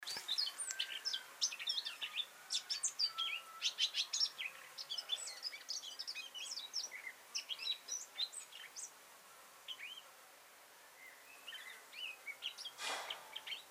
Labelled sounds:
Eurasian Blackcap (Sylvia atricapilla)
- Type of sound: song
- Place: Castricum, Castricum, Noord-Holland, Netherlands
- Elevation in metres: 0
- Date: 2017-06-30 12:34